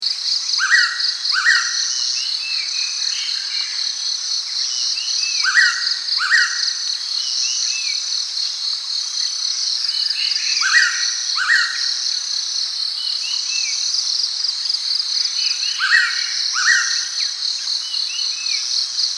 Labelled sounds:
Blue-winged Pitta (Pitta moluccensis)
- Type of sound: song
- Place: Ban Bang Thieo, Khao Nor Chuchi, Krabi, Thailand
- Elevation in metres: 80
- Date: 2002-04-13